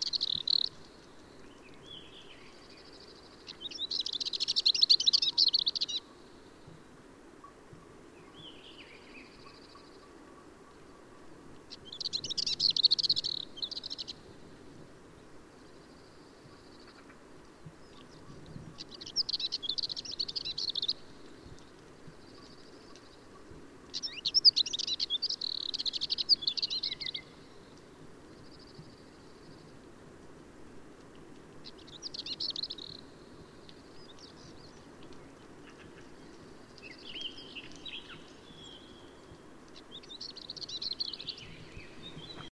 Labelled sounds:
Marmora's Warbler (Curruca sarda)